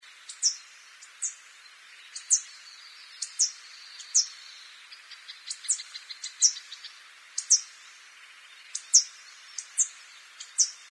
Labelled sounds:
Fulvous-headed Brushfinch (Atlapetes fulviceps)
- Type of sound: call
- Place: Alarachi, Tarija, Bolivia
- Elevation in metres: 1850
- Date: 2004-06-09 6:36